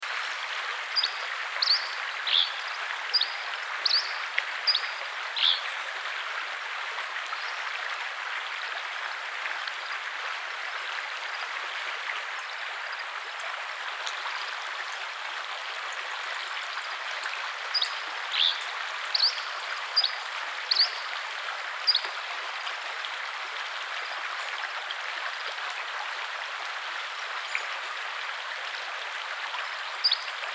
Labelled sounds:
American Dusky Flycatcher (Empidonax oberholseri)
- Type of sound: song
- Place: Blue Bell Campground, Custer State Park, South Dakota, United States
- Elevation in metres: 1500
- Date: 2012-06-22 06:26
- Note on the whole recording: Natural song from a bird across the creek from me in open pine forest. Some creek noise filtered out, but it's still a bit noisy. Bird seen, but ID based solely on range and voice